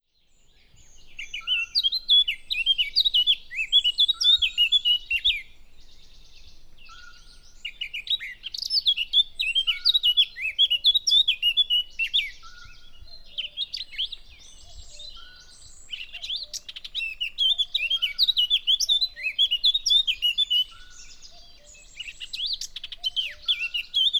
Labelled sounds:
Eurasian Blackcap (Sylvia atricapilla)
- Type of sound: song
- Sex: male
- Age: adult
- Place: Tierra de Tábara (near Escober de Tábara), Zamora, Castilla y León, Spain
- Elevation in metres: 800
- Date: 2023-05-23 6:35